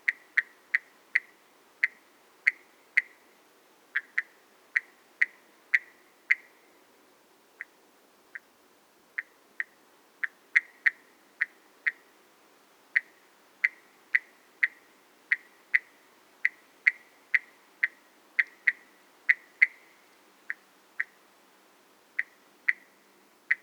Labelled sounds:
European Nightjar (Caprimulgus europaeus)
- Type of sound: call